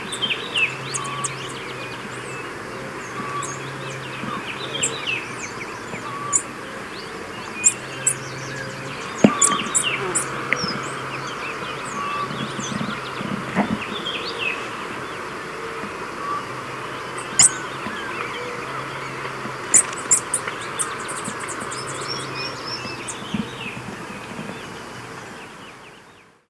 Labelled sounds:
Rufous-chested Tanager (Thlypopsis ornata)
- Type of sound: call